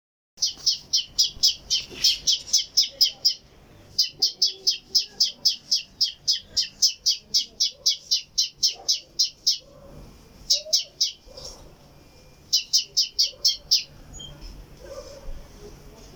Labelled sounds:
Scarlet-chested Sunbird (Chalcomitra senegalensis)
- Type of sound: call
- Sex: male
- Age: adult
- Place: Gwarinpa Estate, Abuja, Federal Capital Territory, Nigeria
- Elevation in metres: 460
- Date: 2020-12-13 16:00